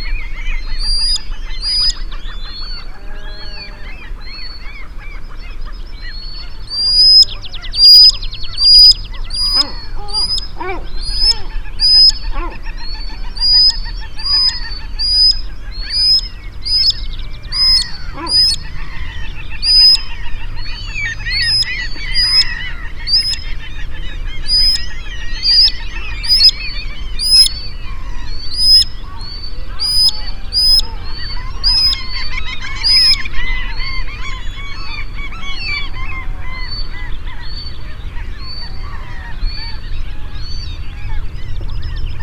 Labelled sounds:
Common Sandpiper (Actitis hypoleucos)